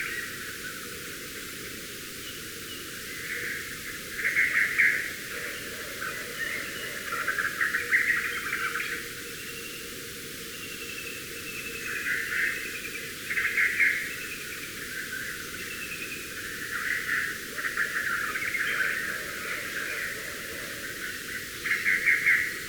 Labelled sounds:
Little Greenbul (Eurillas virens)
- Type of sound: song